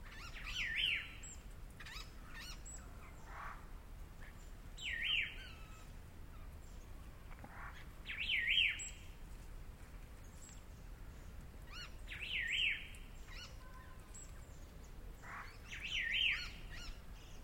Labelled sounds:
Variegated Laughingthrush (Trochalopteron variegatum)